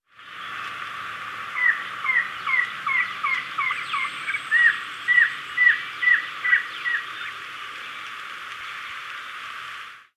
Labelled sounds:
Uniform Antshrike (Thamnophilus unicolor)
- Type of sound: song
- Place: Abra Patricia road, San Martín, Peru
- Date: 2008-01-05 09:15